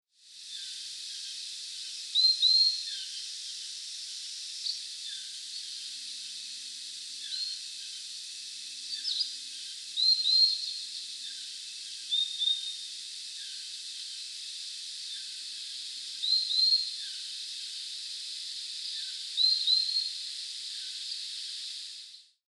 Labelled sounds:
Yellow-crowned Euphonia (Euphonia luteicapilla)
- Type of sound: call
- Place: La Selva biological station, Heredia, Costa Rica
- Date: 2010-03-14 09:50
- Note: (Background: Chestnut-mandibled Toucan, Lesser Greenlet)